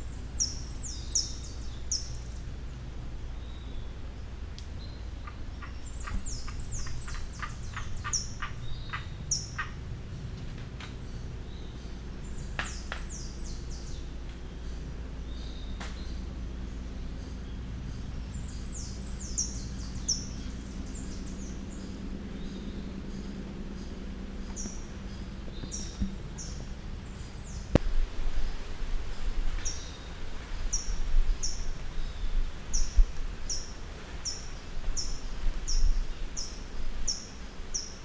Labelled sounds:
Black-headed Tody-Flycatcher (Todirostrum nigriceps)
- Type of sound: song